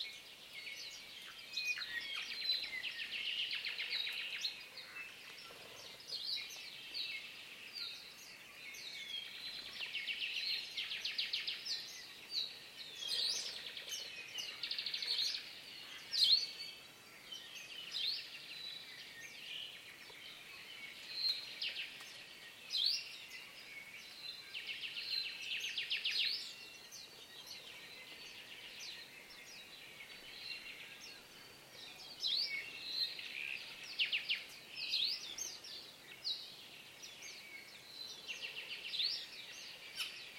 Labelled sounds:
Hawaii Akepa (Loxops coccineus)
- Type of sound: call